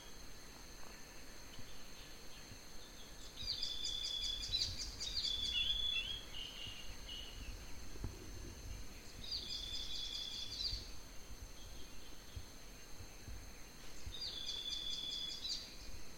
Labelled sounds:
Chestnut-throated Apalis (Apalis porphyrolaema)
- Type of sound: duet